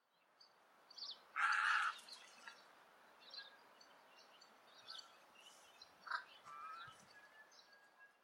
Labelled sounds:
Little Egret (Egretta garzetta)
- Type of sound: call
- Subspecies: garzetta
- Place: Technopôle, Dakar, Senegal
- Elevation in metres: 0
- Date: 2016-04-24 09:00
- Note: Call after take-off